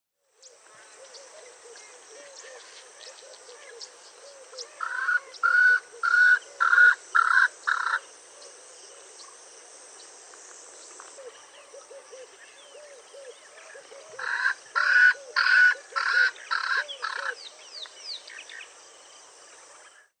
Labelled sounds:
Swainson's Spurfowl (Pternistis swainsonii)
- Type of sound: call
- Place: Nylsvley Nature Reserve, Limpopo, South Africa
- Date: 2013-02-02 17:00